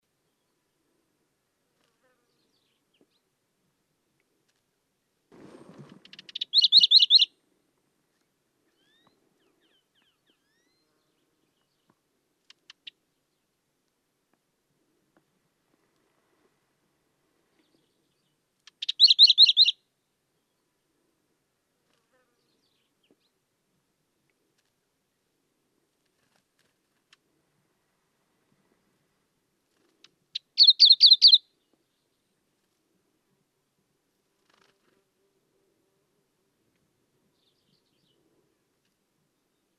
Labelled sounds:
Sulphur-bellied Warbler (Phylloscopus griseolus)
- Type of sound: song
- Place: Tacheng Diqu, Xinjiang Weiwuerzizhiqu, China
- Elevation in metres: 1100
- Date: 2016-05-16 12:00